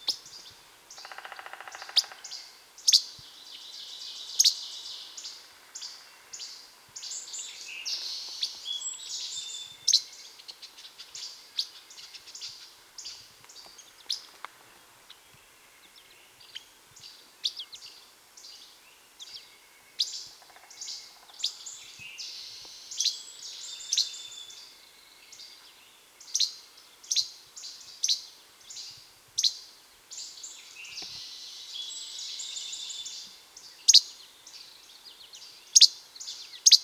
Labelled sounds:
Least Flycatcher (Empidonax minimus)